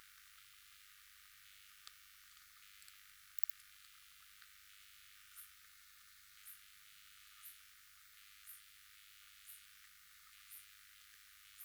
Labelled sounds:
Dodecanese Bright Bush-cricket (Poecilimon deplanatus)
- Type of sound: calling song
- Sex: male
- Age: adult
- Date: 2005-06-04
- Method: studio recording
- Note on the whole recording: original filename: PODE0516.wav